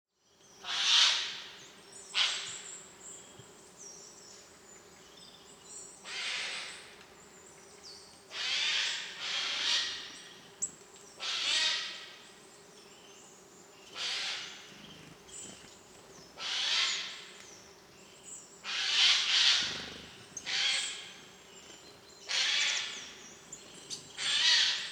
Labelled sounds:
Eurasian Jay (Garrulus glandarius)
- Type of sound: call
- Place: Sainte-Colombe-sur-Guette, Aude, Occitanie, France
- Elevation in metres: 1300
- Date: 2022-10-30 17:15